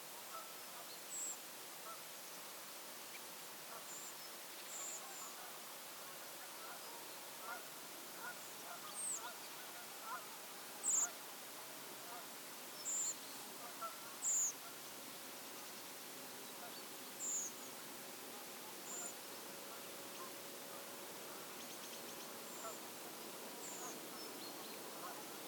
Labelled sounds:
Redwing (Turdus iliacus)
- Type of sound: flight call
- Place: Essen, Antwerpen, Vlaanderen, Belgium
- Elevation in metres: 30
- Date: 2018-10-05 00:00